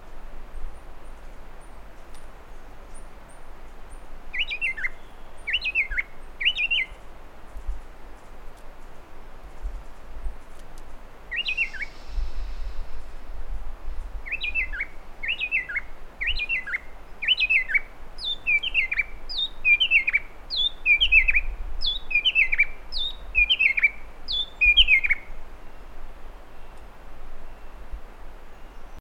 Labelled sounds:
Grey-breasted Wood Wren (Henicorhina leucophrys)